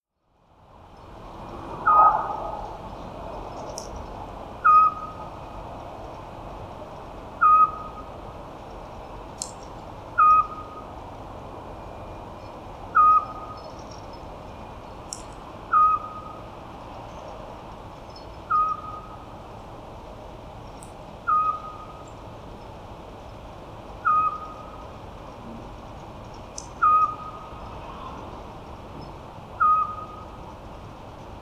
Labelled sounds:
Eurasian Scops Owl (Otus scops)
- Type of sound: song
- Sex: male
- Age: adult
- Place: Rossano (near Rossano Stazione), Provincia di Cosenza, Calabria, Italy
- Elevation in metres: 80
- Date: 2022-02-11 22:54